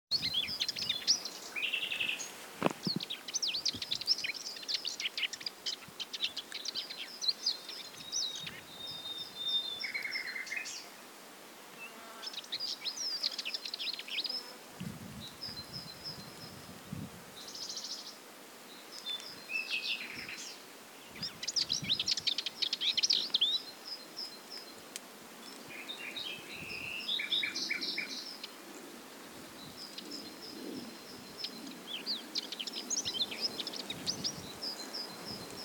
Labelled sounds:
Western Subalpine Warbler (Curruca iberiae)
- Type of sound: song
- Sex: male
- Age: adult
- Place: Arrondissement de Grasse (near Coursegoules), Alpes-Maritimes, Provence-Alpes-Côte d'Azur, France
- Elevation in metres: 1000
- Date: 2023-06-04 10:09